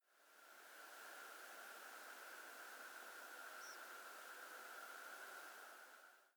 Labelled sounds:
Tree Pipit (Anthus trivialis)
- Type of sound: flight call, nocturnal flight call
- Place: Tychy Hetmańska (near Tychy), Tychy, śląskie, Poland
- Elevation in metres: 260
- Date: 2020-10-20 02:01